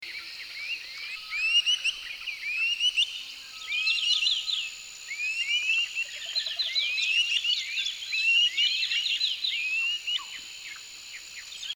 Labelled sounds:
Thick-billed Cuckoo (Pachycoccyx audeberti)
- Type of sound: song
- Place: Mutinondo Wilderness area, Northern Province, Zambia
- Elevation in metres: 1500
- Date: 2023-12-16